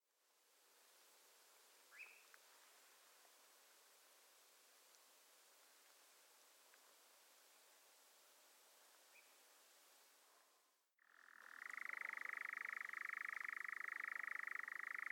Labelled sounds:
European Nightjar (Caprimulgus europaeus)
- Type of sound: call, song
- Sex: male
- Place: Egmond-Binnen, Bergen, Noord-Holland, Netherlands
- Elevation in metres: 10
- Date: 2020-06-24 00:30